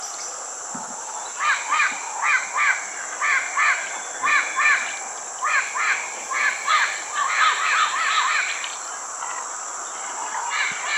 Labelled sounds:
Festive Amazon (Amazona festiva)
- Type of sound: call
- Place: Uarini, State of Amazonas, Brazil
- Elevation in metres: 40
- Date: 2018-04-04 07:30